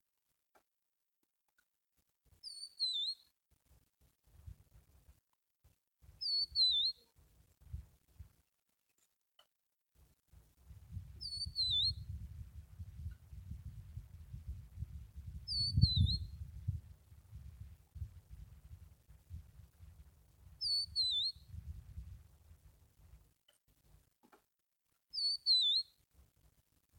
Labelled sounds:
Rufous-naped Lark (Mirafra africana)
- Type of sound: call